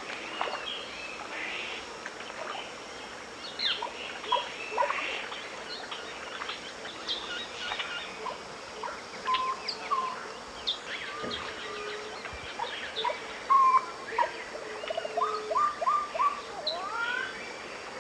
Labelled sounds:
Solitary Cacique (Cacicus solitarius)